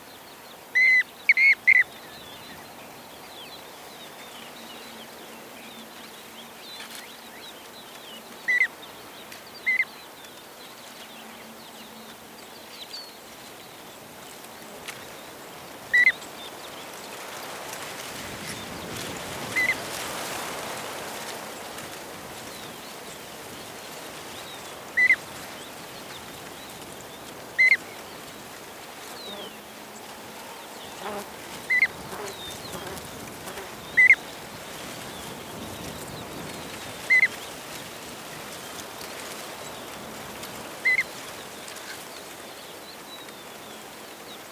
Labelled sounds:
Blue-cheeked Bee-eater (Merops persicus)
- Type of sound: call
- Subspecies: persicus
- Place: Sandafa Al Far, Egypt
- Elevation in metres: 40
- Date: 2012-05-10 11:46
- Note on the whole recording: background: traffic noise